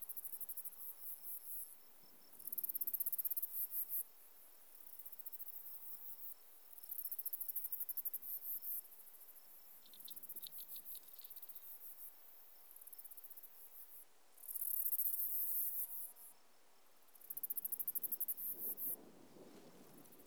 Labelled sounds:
Neocallicrania selligera
- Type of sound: calling song